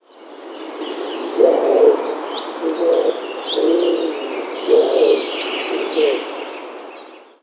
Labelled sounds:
Common Wood Pigeon (Columba palumbus)
- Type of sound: call, song
- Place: Riesewohld, Dithmarschen, Schleswig-Holstein, Germany
- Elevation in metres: 23
- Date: 2011-05-08